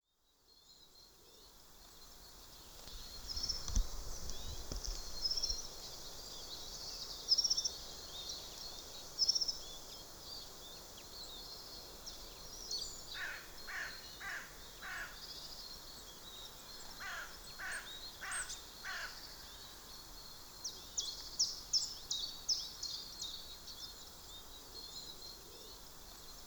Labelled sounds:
Dunnock (Prunella modularis)
- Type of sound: call, song
- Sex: male
- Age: adult
- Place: Viborg, Viborg Municipality, Central Denmark Region, Denmark
- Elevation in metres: 40
- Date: 2024-03-24 08:34
- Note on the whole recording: Wind- and traffic noise reduced through EQ